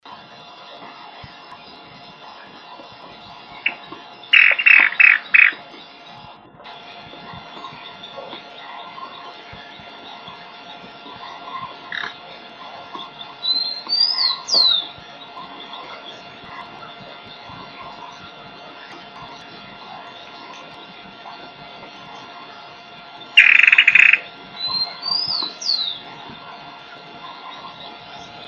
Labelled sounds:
Ochre-faced Tody-Flycatcher (Poecilotriccus plumbeiceps)
- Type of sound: alarm call
- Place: Ramos, Salta, Argentina
- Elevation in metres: 960
- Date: 2007-01-20 15:40